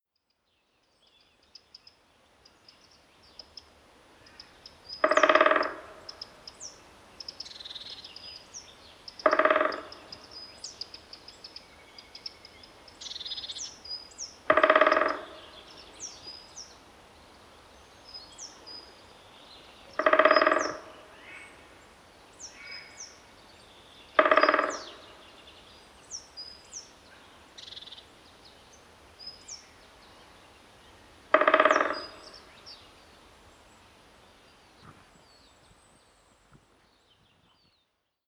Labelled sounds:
Great Spotted Woodpecker (Dendrocopos major)
- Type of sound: drumming
- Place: Zelhem, Bronckhorst, Gelderland, Netherlands
- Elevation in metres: 20
- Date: 2018-03-24 08:33